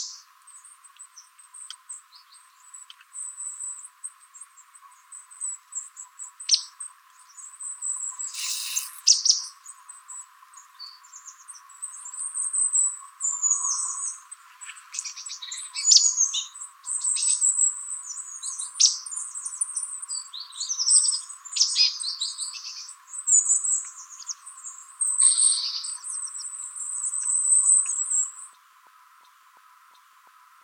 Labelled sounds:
Marsh Tit (Poecile palustris)
- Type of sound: alarm call